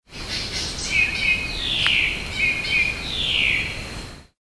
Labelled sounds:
Sharpe's Drongo (Dicrurus sharpei)
- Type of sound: song
- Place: Zimmerman Plot, Kakamega Forest, Kenya
- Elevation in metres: 1625
- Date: 2012-02-29 11:45